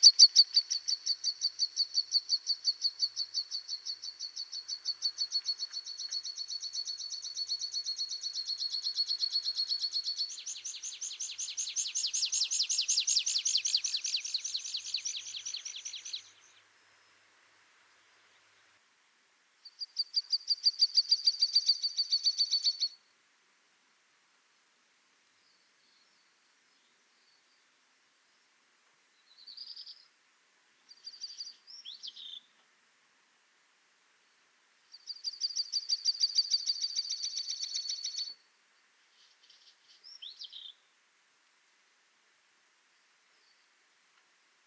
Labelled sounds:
Water Pipit (Anthus spinoletta)
- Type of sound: song